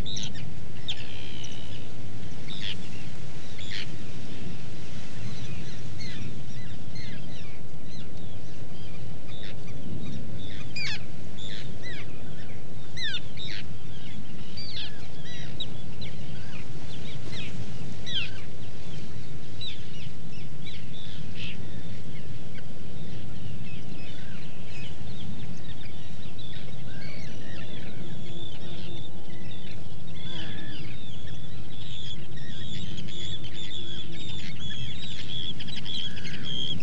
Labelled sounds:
Arctic Tern (Sterna paradisaea)
- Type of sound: flight call